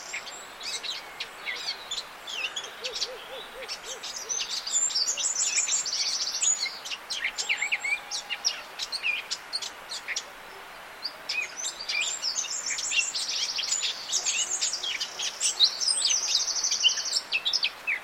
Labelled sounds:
Eurasian Blackcap (Sylvia atricapilla)